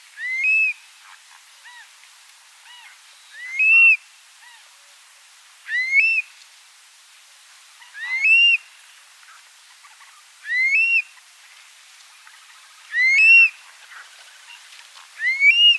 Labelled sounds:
Eurasian Stone-curlew (Burhinus oedicnemus)